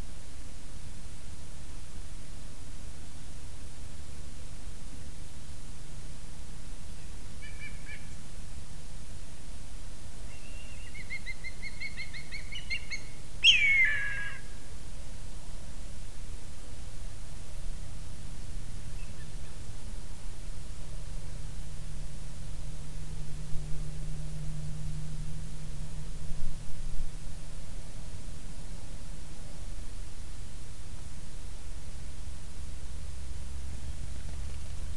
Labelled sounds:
Whistling Kite (Haliastur sphenurus)
- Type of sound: call